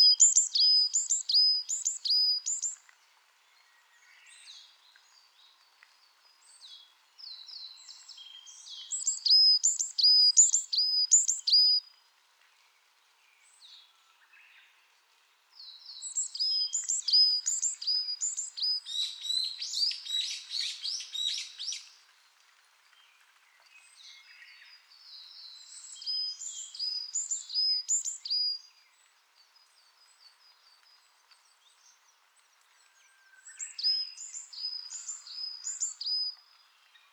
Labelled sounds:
Varied Tit (Sittiparus varius)
- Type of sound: song